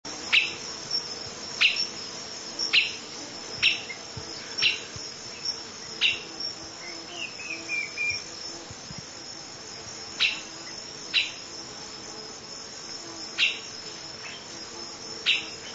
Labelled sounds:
White-shouldered Fire-eye (Pyriglena leucoptera)
- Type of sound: call
- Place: Boraceia Biological Station, SP state, Brazil
- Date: 1993-07-08